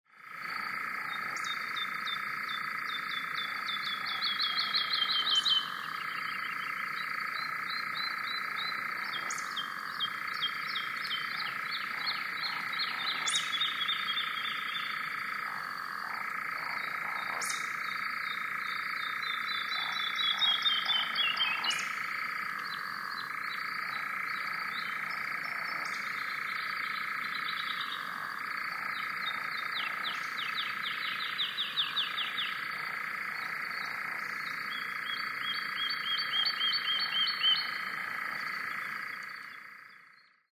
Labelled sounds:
Eurasian Woodcock (Scolopax rusticola)
- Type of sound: flight call, song
- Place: Gmina Stary Brus (near Kołacze), włodawski, lubelskie, Poland
- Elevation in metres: 160
- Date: 2020-06-06 22:40